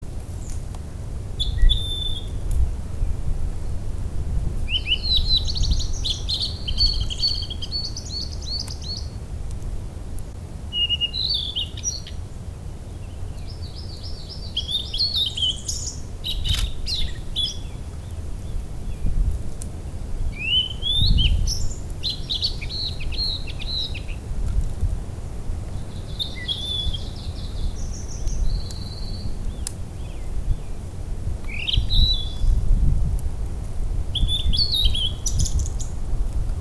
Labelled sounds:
Blue-and-white Flycatcher (Cyanoptila cyanomelana)
- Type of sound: song
- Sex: male
- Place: Chernigovskiy rayon, Primorskiy kray, Russian Federation
- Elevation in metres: 180
- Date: 2015-05-02 08:30